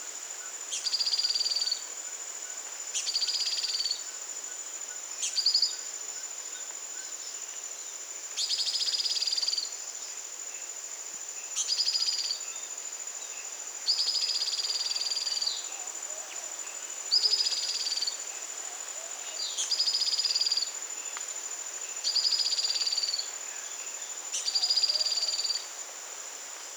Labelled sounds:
White-lored Tyrannulet (Ornithion inerme)
- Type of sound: call
- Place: Pico da Caboclo, Brazil
- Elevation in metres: 80
- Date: 2020-09-22 08:30